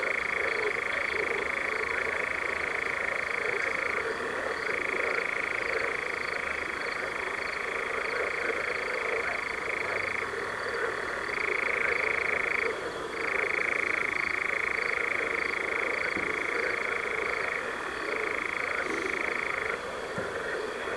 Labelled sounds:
European Nightjar (Caprimulgus europaeus)
- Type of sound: song